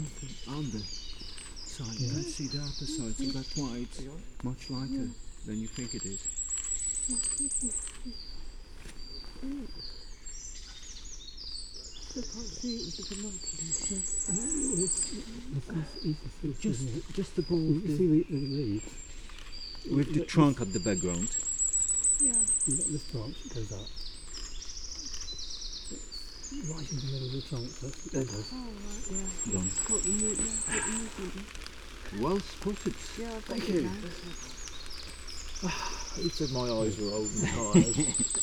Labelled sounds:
Common Firecrest (Regulus ignicapilla)